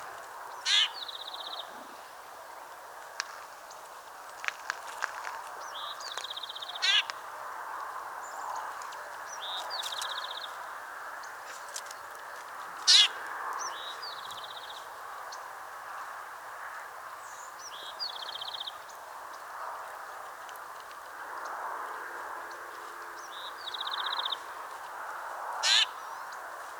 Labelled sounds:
Black-vented Oriole (Icterus wagleri)
- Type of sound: call, song
- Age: adult
- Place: Guadalupe Hidalgo, San Lorenzo Cacaotepec, Oaxaca, Mexico
- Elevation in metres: 1600
- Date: 2022-01-08 09:00